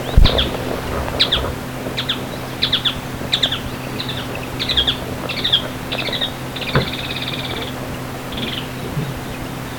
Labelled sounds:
Ash-colored Tapaculo (Myornis senilis)
- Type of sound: call, song
- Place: Old Chiriboga Road, Pichincha, Ecuador
- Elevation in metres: 2450
- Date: 1991-02-18